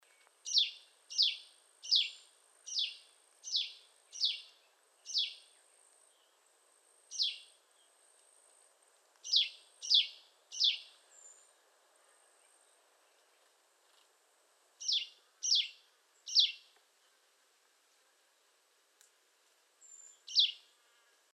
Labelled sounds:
Hutton's Vireo (Vireo huttoni)
- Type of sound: song
- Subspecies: stephensi
- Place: Mesa El Campanero, Yécora, Sonora, Mexico
- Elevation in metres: 2100
- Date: 2018-07-28 13:11
- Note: different from any recorded before